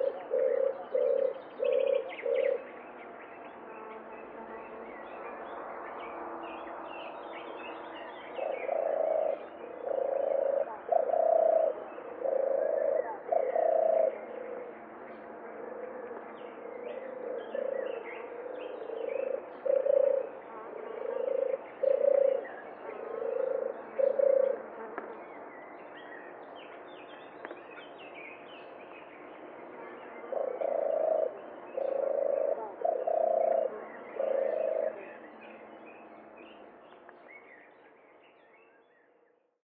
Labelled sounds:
European Turtle Dove (Streptopelia turtur)
- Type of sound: song